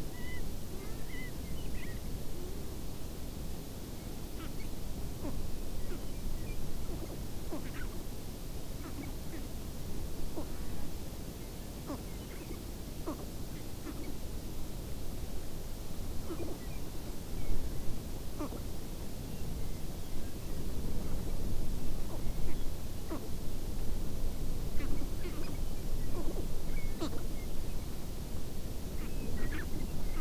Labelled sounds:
Sharp-tailed Grouse (Tympanuchus phasianellus)